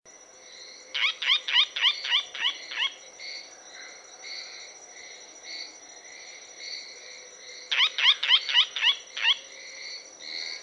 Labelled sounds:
Pale-bellied Tyrant-Manakin (Neopelma pallescens)
- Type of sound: call
- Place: Serra dos Carajás. Road to Salobo, Brazil
- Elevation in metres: 700
- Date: 2005-10-26 17:32
- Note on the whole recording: transition from canga to terra firme forest